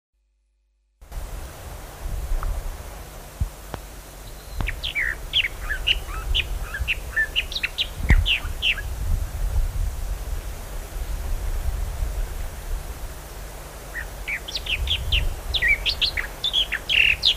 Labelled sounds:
Bahama Mockingbird (Mimus gundlachii)
- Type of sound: song
- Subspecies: gundlachii
- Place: Cayo Guillermo, Ciego de Avila, Cuba
- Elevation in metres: 0
- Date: 2001-01-20